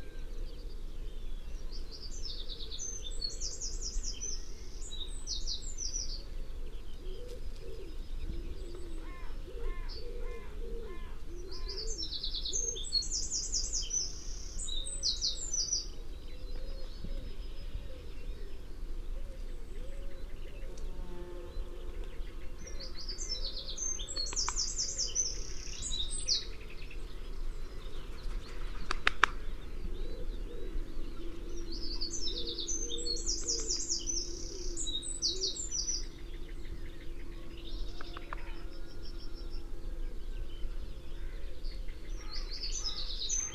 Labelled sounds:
Willow Warbler (Phylloscopus trochilus)
- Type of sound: song